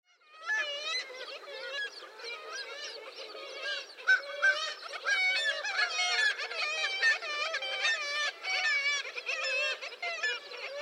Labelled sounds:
Black-legged Kittiwake (Rissa tridactyla)
- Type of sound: call
- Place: Arnarstapi, Western Region, Iceland
- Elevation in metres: 10
- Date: 2017-08-04 15:30
- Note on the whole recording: Colony